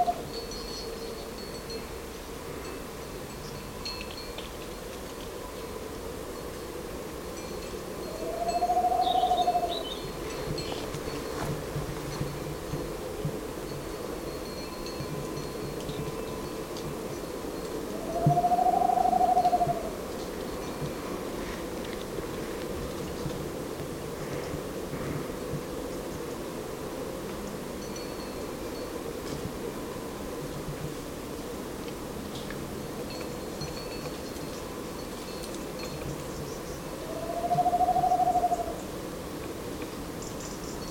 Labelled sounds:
Tawny Owl (Strix aluco)
- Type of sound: song